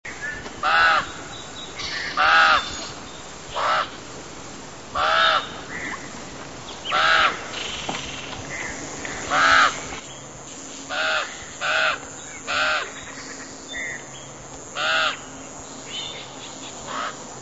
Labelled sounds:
Northern Raven (Corvus corax)
- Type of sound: call
- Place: Patagonia State Park, Patagonia, Arizona, United States
- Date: 1992-06-24